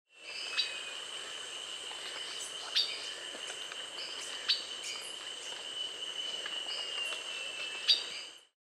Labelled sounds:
Silver-beaked Tanager (Ramphocelus carbo)
- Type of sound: call
- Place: Colakreek, Para, Suriname
- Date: 2014-03-21 16:30